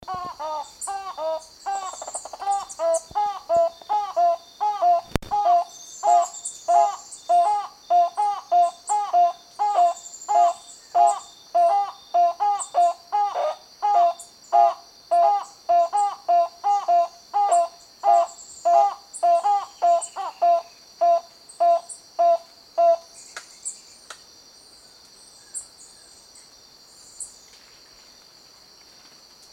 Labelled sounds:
Toucan Barbet (Semnornis ramphastinus)
- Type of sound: song
- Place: El Carmen de Atrato, Chocó, Colombia
- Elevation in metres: 1500
- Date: 2010-08-29 08:30
- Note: Habitat: second forest